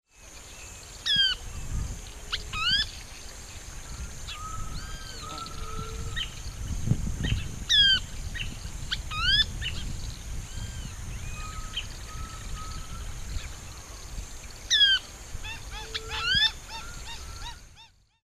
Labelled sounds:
White-lored Spinetail (Synallaxis albilora)
- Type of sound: song
- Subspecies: albilora
- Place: Pousada Piuval, Transpantaneira km 12, MT, Brazil
- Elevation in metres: 130
- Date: 2008-09-15 17:15
- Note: Responding to a recording of Plain-crowned Spinetail from Peru